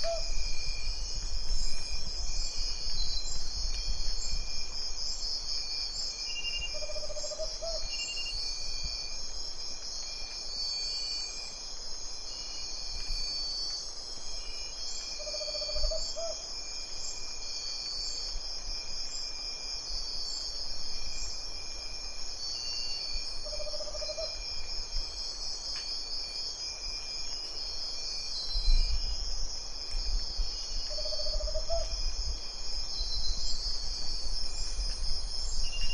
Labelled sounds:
Tropical Screech Owl (Megascops choliba)
- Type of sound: song